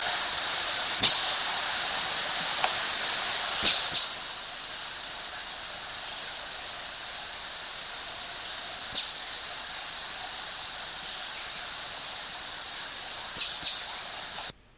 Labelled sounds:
Purple-naped Sunbird (Kurochkinegramma hypogrammicum)
- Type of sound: call
- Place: Sabah, Malaysia
- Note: Previously published on AVoCet as AV5207. Certainty: 100%. ID determined by: not specifically indicated; recordist normally sees birds recorded and indicates if any question; very like XC cuts. GPS: very rough estimate from Google Earth